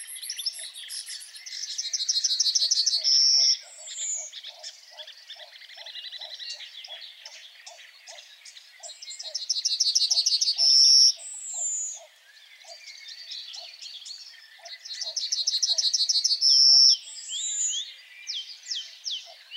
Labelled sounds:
Yellowhammer (Emberiza citrinella)
- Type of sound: song